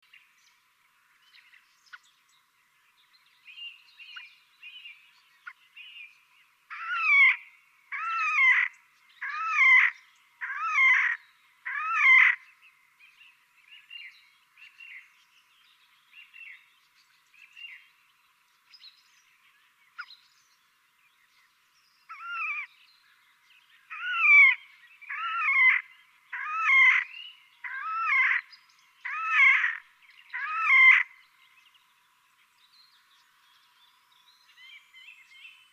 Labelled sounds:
Horned Grebe (Podiceps auritus)
- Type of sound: song
- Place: Kyrkefalladammen, Tibro, Västergötland, Sweden
- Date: 2008-04-19